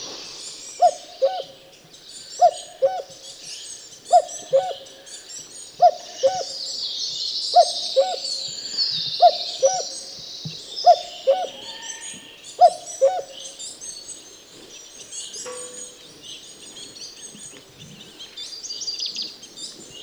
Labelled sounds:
Common Cuckoo (Cuculus canorus)
- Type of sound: song
- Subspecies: canorus
- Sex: male
- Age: adult
- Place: An Lurg, Cataibh, Na Gàidhealtachd, United Kingdom
- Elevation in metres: 90
- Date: 2023-05-31 16:55